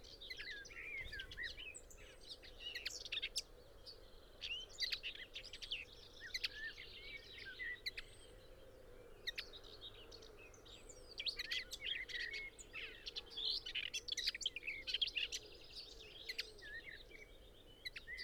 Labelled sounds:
Lesser Whitethroat (Curruca curruca)
- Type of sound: song